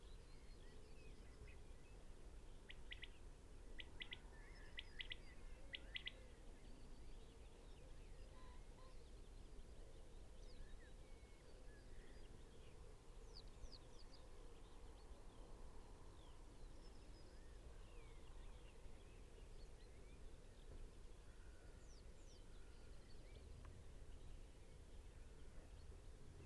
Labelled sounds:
Common Quail (Coturnix coturnix)
- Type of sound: song
- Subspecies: coturnix
- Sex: male
- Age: adult
- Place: Ryedale District (near West Lutton), North Yorkshire, England, United Kingdom
- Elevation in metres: 120
- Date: 2022-06-02 06:49
- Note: Quail song ... not edited ... background noise